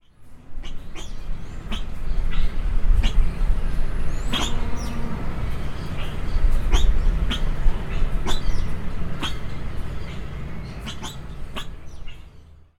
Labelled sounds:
Razor-billed Curassow (Mitu tuberosum)
- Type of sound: alarm call
- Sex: female, male
- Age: adult, juvenile
- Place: Britânia, Britânia, Goiás, Brazil
- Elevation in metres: 260
- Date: 2022-05-07 07:00